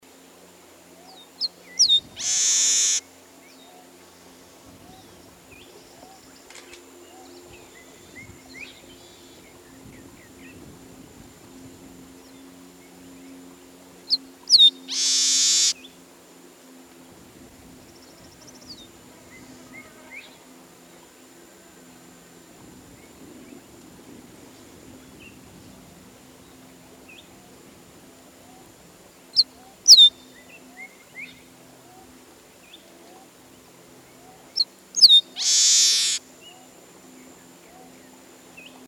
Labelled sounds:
Red-breasted Blackbird (Leistes militaris)
- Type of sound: song
- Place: Roraima. RR-202, 180km N of Boa Vista, Brazil
- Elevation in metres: 110
- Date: 2001-07-14 15:35
- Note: Open savanna - male